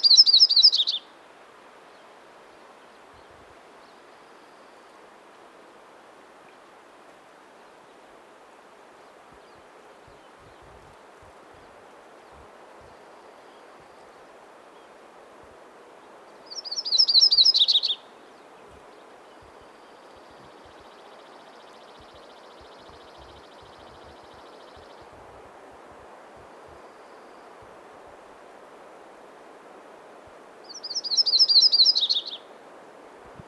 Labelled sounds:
Audubon's Warbler (Setophaga auduboni)
- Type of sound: song